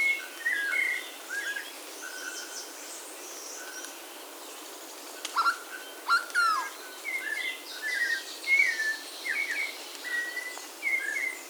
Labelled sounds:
White-necked Thrush (Turdus albicollis)
- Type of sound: song